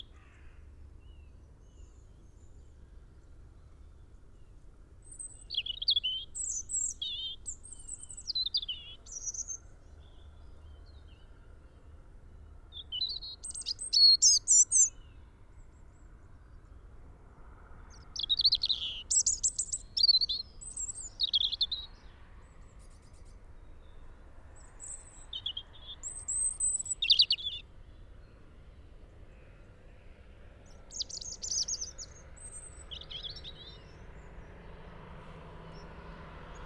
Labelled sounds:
European Robin (Erithacus rubecula)
- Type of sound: song